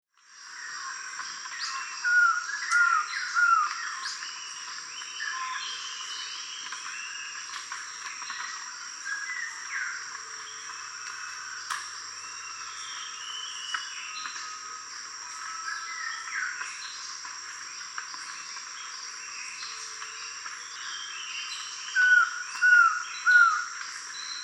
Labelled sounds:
Black-throated Trogon (Trogon rufus)
- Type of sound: song
- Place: Esquinas lodge, Piedras Blancas NP, Puntarenas, Costa Rica
- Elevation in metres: 100
- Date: 2010-03-20 06:35
- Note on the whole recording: (Background:Marbled Woodquail, Bright-rumped Attila, Blue-black Grosbeak)